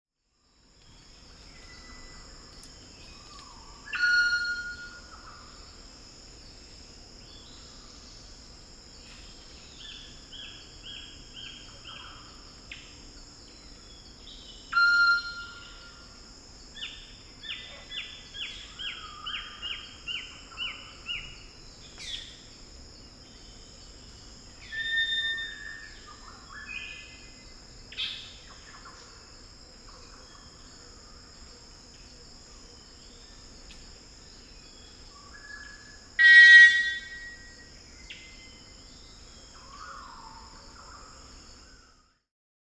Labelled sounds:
Eclectus Parrot (Eclectus roratus)
- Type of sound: song
- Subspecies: macgillivrayi
- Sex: female
- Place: Cook's Hut Camping Area, Iron Range National Park, Queensland, Australia
- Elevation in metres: 40
- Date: 2018-08-30 08:30